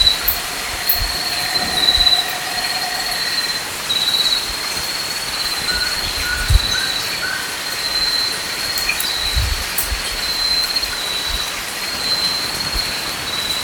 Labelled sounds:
Middle American Screech Owl (Megascops guatemalae)
- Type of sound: song